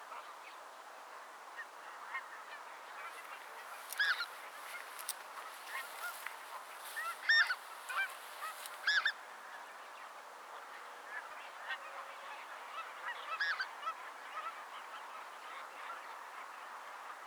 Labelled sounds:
Greater White-fronted Goose (Anser albifrons)
- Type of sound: call
- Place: Riverbend Ponds Natural Area (near Fort Collins), Larimer County, Colorado, United States
- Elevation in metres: 1500
- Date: 2020-11-06 17:15